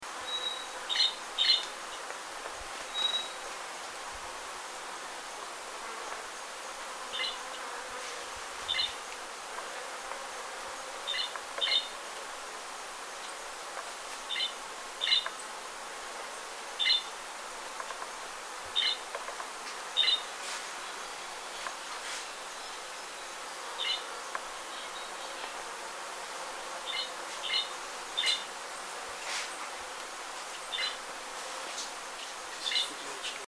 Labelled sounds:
Brown-backed Solitaire (Myadestes occidentalis)
- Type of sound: call
- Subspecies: oberholseri
- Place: Quetzal Camp, El Triunfo, Chiapas, Mexico
- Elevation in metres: 2000
- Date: 2015-03-14 13:07